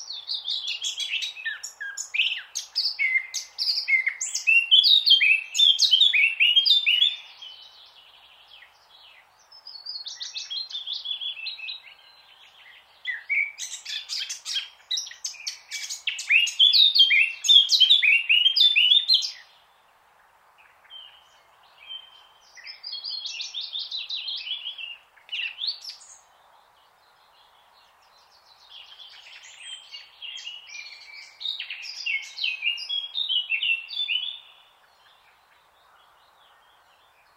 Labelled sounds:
Eurasian Blackcap (Sylvia atricapilla)
- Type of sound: song